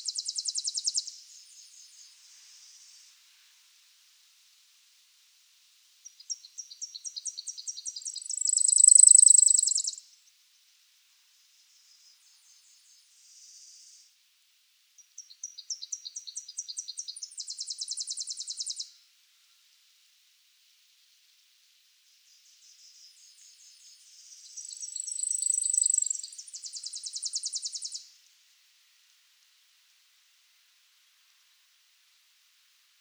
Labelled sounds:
Blackpoll Warbler (Setophaga striata)
- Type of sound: song